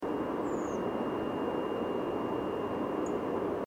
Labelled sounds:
Song Thrush (Turdus philomelos)
- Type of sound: flight call
- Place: Thames View Hill, Chafford Hundred, United Kingdom
- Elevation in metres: 30
- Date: 2017-10-14 23:30